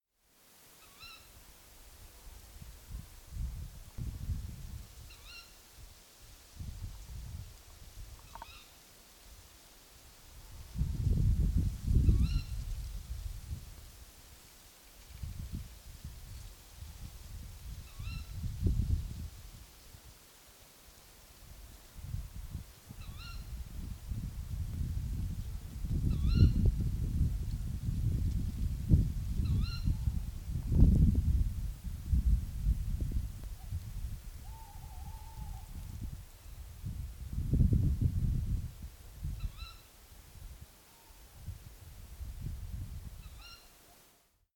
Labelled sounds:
Tawny Owl (Strix aluco)
- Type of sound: call
- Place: Riserva Naturale dell'Adelasia, Cairo Montenotte, Liguria, Italy
- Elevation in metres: 600
- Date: 2017-12-07 22:00
- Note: Probably a female, duetting with her mate